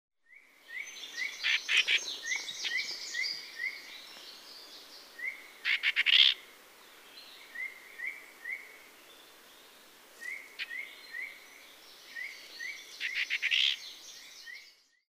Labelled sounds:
Cape Batis (Batis capensis)